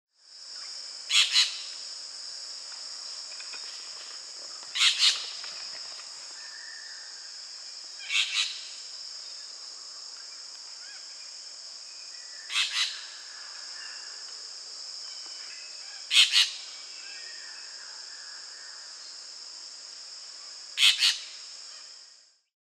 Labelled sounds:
Andaman Treepie (Dendrocitta bayleii)
- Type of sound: call
- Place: Road to Chidya Tapu, South Andaman County, Andaman and Nicobar Islands, India
- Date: 2017-04-21 17:30